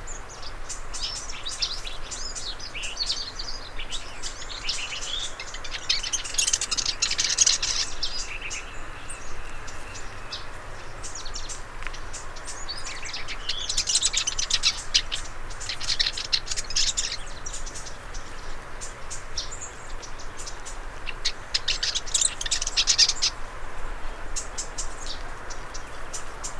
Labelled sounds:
Marsh Wren (Cistothorus palustris)